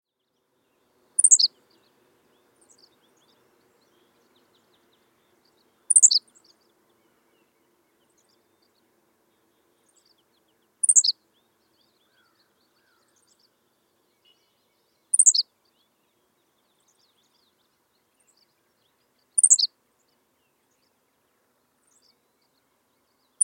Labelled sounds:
Henslow's Sparrow (Centronyx henslowii)
- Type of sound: song
- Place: Richardson Nature Center, Hennepin, Minnesota, United States
- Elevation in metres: 260
- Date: 2013-05-24 05:58
- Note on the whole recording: Probably a different bird than XC134237 since it was singing in a slightly different part of the prairie (there were at least 2 birds present here), and is singing a slightly different song. But it's impossible to say with certainty since they were recorded on different days. Recorded with homemade parabolic reflector. Filtered lightly